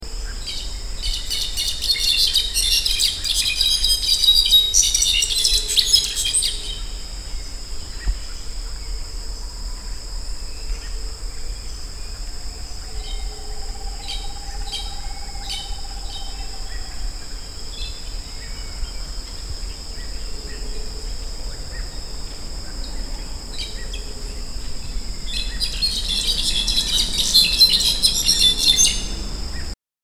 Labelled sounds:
Brown-backed Solitaire (Myadestes occidentalis)
- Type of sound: song
- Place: Mexico, Oaxaca, Pluma Hidalgo
- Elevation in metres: 1000
- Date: 2012-03-05 17:20